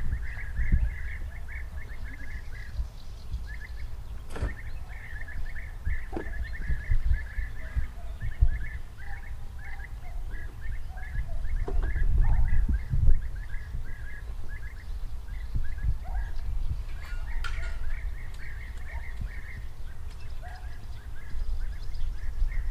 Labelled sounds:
European Bee-eater (Merops apiaster)
- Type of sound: flight call